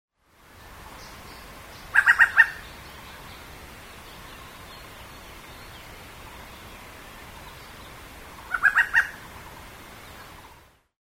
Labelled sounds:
Maroon Oriole (Oriolus traillii)
- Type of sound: call
- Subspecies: ardens
- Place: Honghe, Wulai Township, Taipei County, Taiwan
- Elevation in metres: 300
- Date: 2009-02-19 08:58